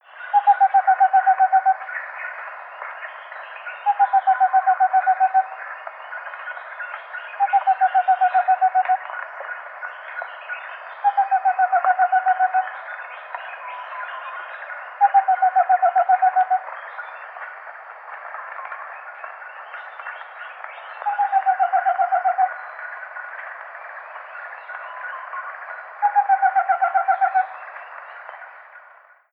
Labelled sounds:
Chestnut-winged Babbler (Cyanoderma erythropterum)
- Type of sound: song
- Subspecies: pyrrhophaeum
- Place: Besitang, Kabupaten Langkat, Sumatera Utara, Indonesia
- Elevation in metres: 80
- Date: 2017-04-29 07:56
- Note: Recording equipment: Marantz PMD-661 mkIII / Sennheiser ME 67 Recording modified with Audacity 2.2.0: - normalized (-5.0 dB) - high pass filter (600 Hz / rolloff 48 dB) - low pass filter (1800 Hz / rolloff 48 dB) - fade in /fade out